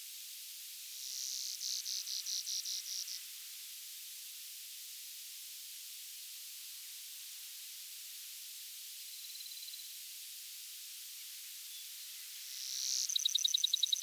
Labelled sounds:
Brewer's Sparrow (Spizella breweri)
- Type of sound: song
- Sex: male
- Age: adult
- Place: Criterion Ranch, BLM, Wasco County, Oregon, United States
- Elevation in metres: 950
- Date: 2021-05-22 11:03